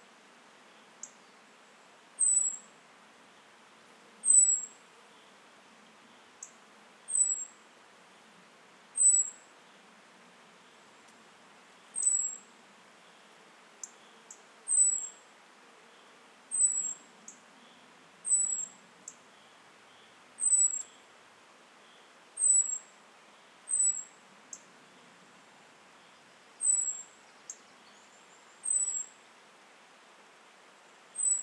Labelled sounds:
European Robin (Erithacus rubecula)
- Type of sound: alarm call